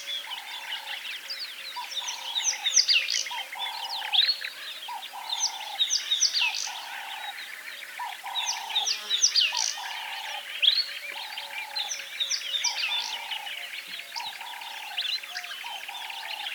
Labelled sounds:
Rattling Cisticola (Cisticola chiniana)
- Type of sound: song